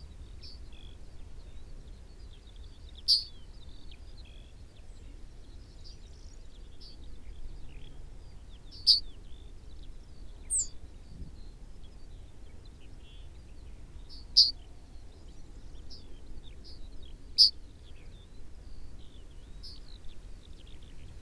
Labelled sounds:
Yellowhammer (Emberiza citrinella)
- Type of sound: call